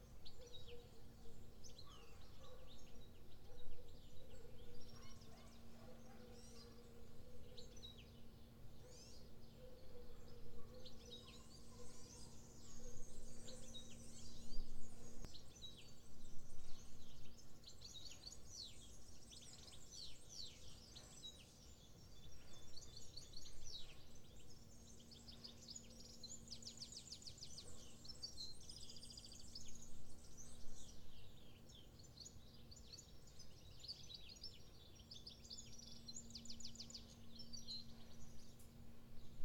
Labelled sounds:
European Goldfinch (Carduelis carduelis)
- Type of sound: song